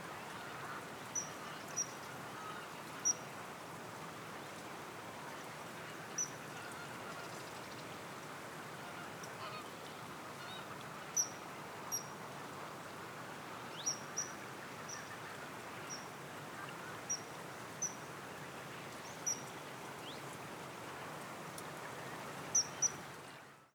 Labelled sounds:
Common Kingfisher (Alcedo atthis)
- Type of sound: call